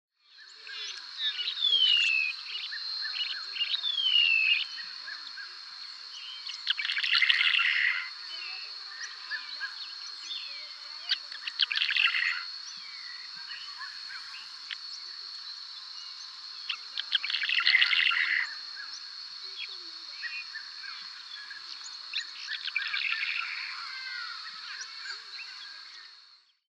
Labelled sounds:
Red-breasted Swallow (Cecropis semirufa)
- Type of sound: song
- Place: North of Kawambwa, Luapula province, Zambia
- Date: 2016-09-17 11:00